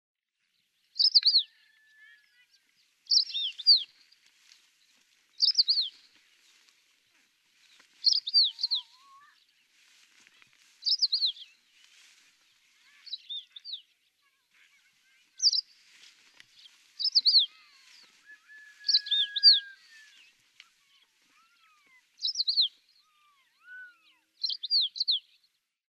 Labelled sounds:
Reichenow's Seedeater (Crithagra reichenowi)
- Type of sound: song
- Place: Liben plain, Ethiopia
- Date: 2015-12-13 8:30